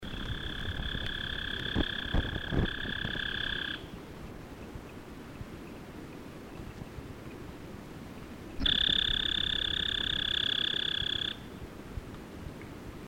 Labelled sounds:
Paramo Tapaculo (Scytalopus opacus)
- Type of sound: song
- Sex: male
- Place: Carchi: Quebrada de Potrerillos, pass on Maldonado road, Ecuador
- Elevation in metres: 3980
- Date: 1990-11-18
- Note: Collected (ZMUC 80132). Tape ref. XIIA 163-164, -166